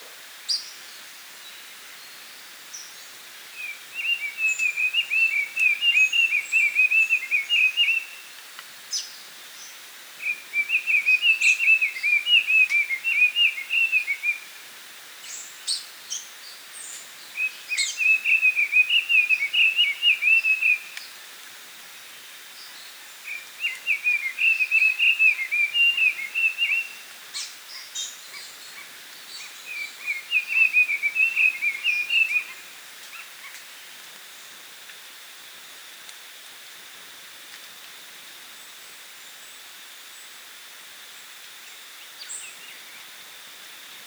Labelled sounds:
Blue-fronted Blue Flycatcher (Cyornis hoevelli)
- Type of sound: song